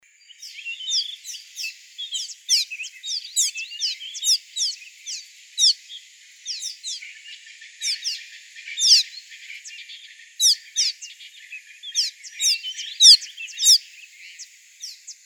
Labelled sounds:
Lesser Striped Swallow (Cecropis abyssinica)
- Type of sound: flight call
- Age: adult
- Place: Pilanesberg National Park, Bojanala Platinum District Municipality, North West, South Africa
- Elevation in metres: 1300
- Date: 2006-12-17 08:00